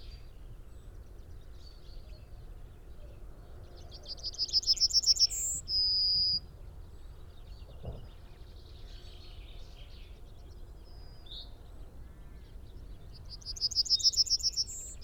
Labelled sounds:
Yellowhammer (Emberiza citrinella)
- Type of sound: song